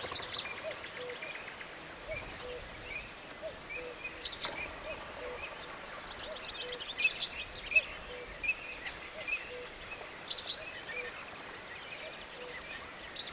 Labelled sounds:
White Wagtail (Motacilla alba)